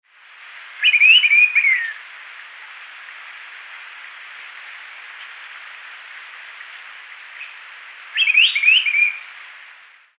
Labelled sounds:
Helmeted Manakin (Antilophia galeata)
- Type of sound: song
- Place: Mbaracayu, Aguara nu, Canindeyu, Paraguay
- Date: 2000-11-11